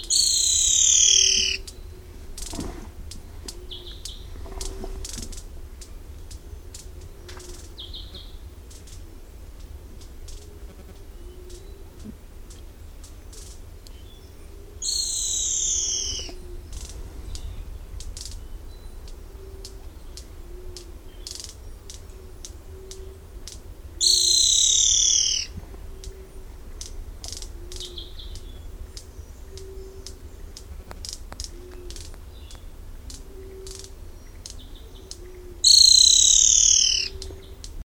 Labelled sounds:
Rufous-headed Pygmy Tyrant (Pseudotriccus ruficeps)
- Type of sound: song